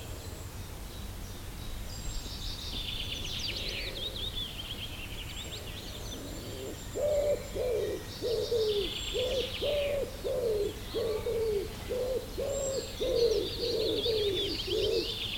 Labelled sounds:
Common Redstart (Phoenicurus phoenicurus)
- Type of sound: song